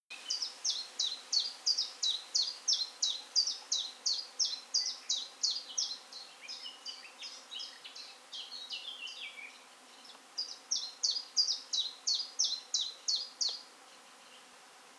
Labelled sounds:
Common Chiffchaff (Phylloscopus collybita)
- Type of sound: song
- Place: Hermonville, Marne, Grand Est, France
- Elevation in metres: 140
- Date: 2019-06-22 16:30
- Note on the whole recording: Bird singing from inside a tree in the woods. Background noise: bees Distance: <10m Equipment: Tascam DR-100mkIII + Sennheiser ME66/K6 + Rycote Super Softie Edits: -6dB high-pass filter at 1800Hz